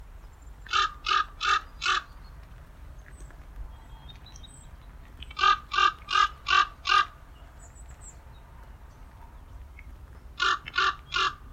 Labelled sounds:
Northern Raven (Corvus corax)
- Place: Therwil, Arlesheim, Basel-Landschaft, Switzerland
- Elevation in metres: 380
- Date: 2022-03-18 10:30